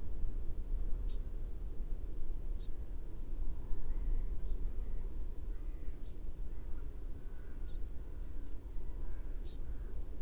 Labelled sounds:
Dunnock (Prunella modularis)
- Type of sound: call